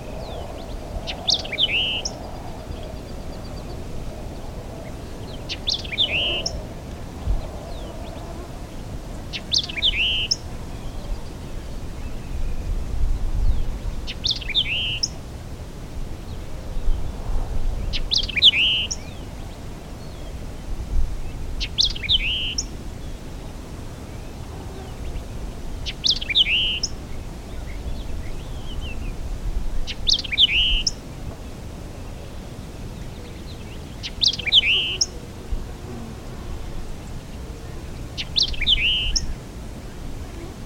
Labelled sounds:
White-eyed Vireo (Vireo griseus)
- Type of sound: song